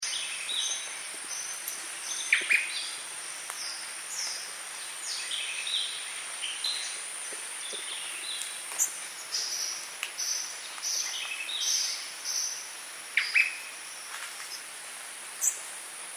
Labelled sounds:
Brownish Elaenia (Elaenia pelzelni)
- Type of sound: call
- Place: Careiro, Amazonas, Brazil
- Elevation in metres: 10
- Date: 2015-09-16 12:00
- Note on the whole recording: Natural vocalizations from an bird (probably the same as in XC287412 ) that was 10-12m up in canopy of Cecropia on river island where ground was recently exposed